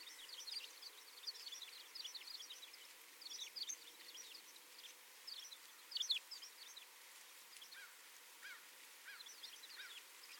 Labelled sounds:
American Tree Sparrow (Spizelloides arborea)